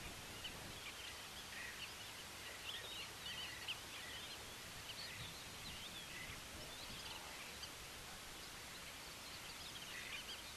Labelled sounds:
Collared Pratincole (Glareola pratincola)